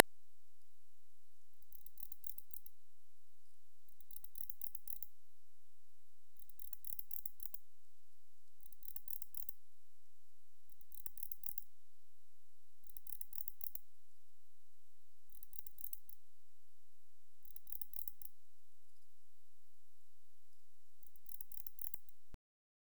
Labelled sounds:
Balkan Saw Bush-cricket (Barbitistes yersini)
- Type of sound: calling song
- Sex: male
- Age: adult
- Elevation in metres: 1350
- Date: 2017-06-28 20:02
- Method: studio recording
- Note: original filename: Barbitistesyersini2017_13 M00086.WAV, in Droso-Röhrchen